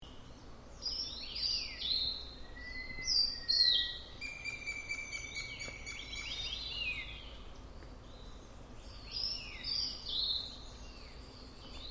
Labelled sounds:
Grey-headed Woodpecker (Picus canus)
- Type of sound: drumming, song
- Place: Heping District, Taichung City, Taiwan
- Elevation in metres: 2200
- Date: 2017-05-09 07:30